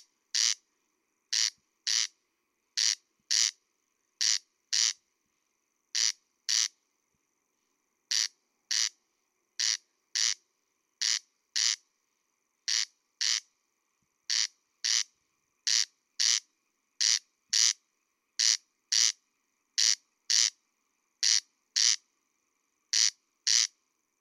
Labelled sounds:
Corn Crake (Crex crex)
- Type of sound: song